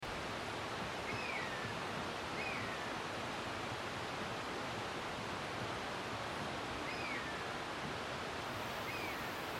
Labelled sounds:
Barred Hawk (Morphnarchus princeps)
- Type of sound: flight call
- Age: adult
- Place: Reserva Río Manduriacu, provincia Imbabura, Ecuador
- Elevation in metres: 1800
- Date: 2018-02-13 11:30